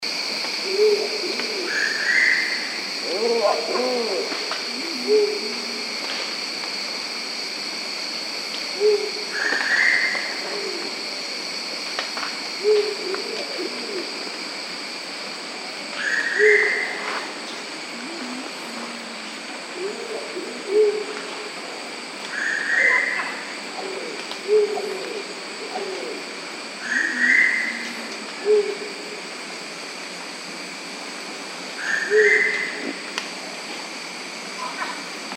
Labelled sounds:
Thick-billed Ground Pigeon (Trugon terrestris)
- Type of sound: call
- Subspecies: leucopareia
- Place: Elevala River, Western Province, Papua New Guinea
- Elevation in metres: 30
- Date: 2007-06-16 10:30
- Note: Response to playback of XC18721